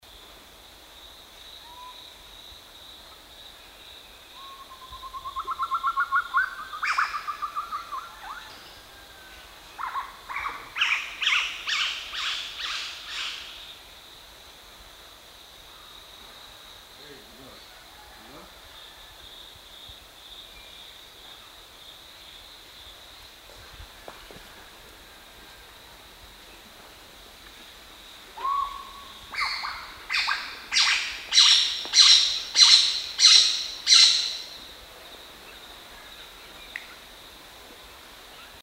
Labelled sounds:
Asian Barred Owlet (Glaucidium cuculoides)
- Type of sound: call
- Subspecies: austerum
- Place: Nameri Eco Camp, Potasali, Assam, India
- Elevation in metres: 100
- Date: 2012-11-28 04:30
- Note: Several birds were seen and heard around here